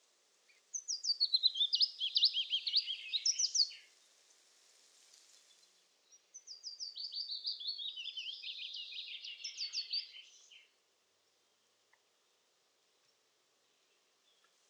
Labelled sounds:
Willow Warbler (Phylloscopus trochilus)
- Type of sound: song
- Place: Rochefort-en-Yvelines, Yvelines, Île-de-France, France
- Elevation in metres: 110
- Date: 2020-05-16 21:00